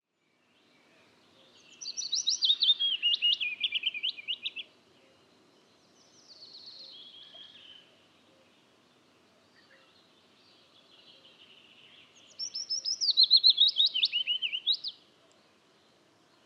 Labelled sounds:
Willow Warbler (Phylloscopus trochilus)
- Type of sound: song
- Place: Degersjön, Umeå Municipality, Västerbottens län, Sweden
- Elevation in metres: 50
- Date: 2023-06-14 07:00